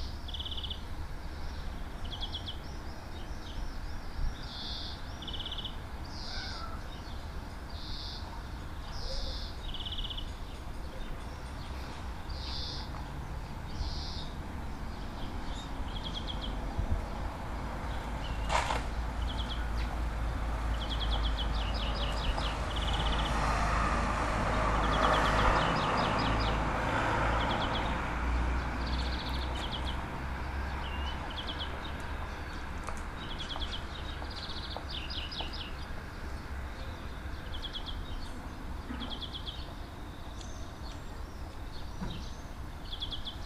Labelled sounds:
European Greenfinch (Chloris chloris)
- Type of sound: song